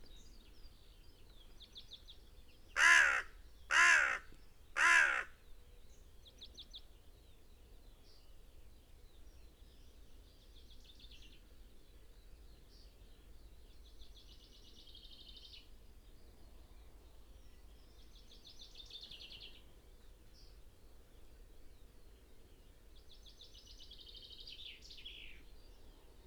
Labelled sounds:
Carrion Crow (Corvus corone)
- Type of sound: call
- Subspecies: corone
- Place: Ryedale District (near West Heslerton), North Yorkshire, England, United Kingdom
- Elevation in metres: 150
- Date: 2020-06-09 07:14